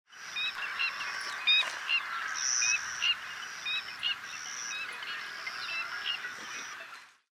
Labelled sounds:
Coqui Francolin (Campocolinus coqui)